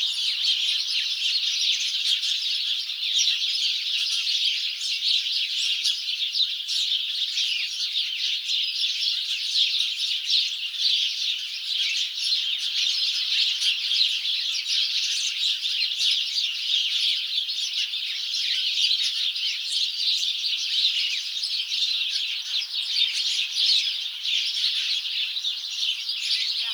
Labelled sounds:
House Sparrow (Passer domesticus)